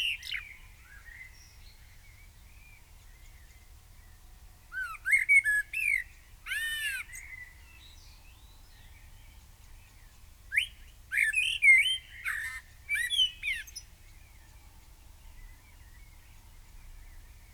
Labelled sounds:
Common Blackbird (Turdus merula)
- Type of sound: song